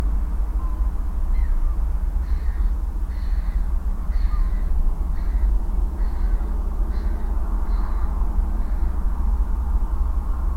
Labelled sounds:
Black-headed Gull (Chroicocephalus ridibundus)
- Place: Great Britain, North Yorkshire, England, United Kingdom
- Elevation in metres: 30
- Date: 2021-08-04 00:30